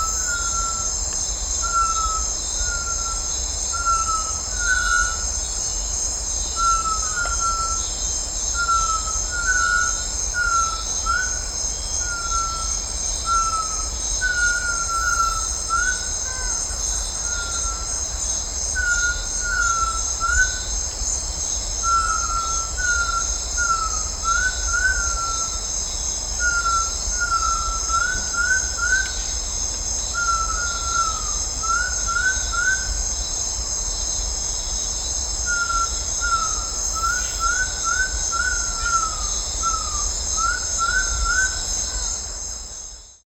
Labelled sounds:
Tawny-faced Quail (Rhynchortyx cinctus)